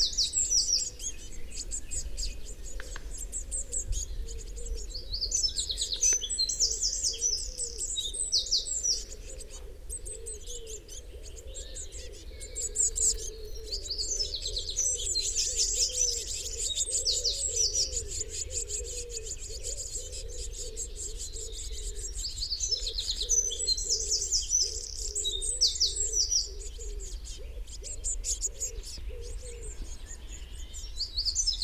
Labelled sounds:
Eurasian Blue Tit (Cyanistes caeruleus)
- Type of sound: call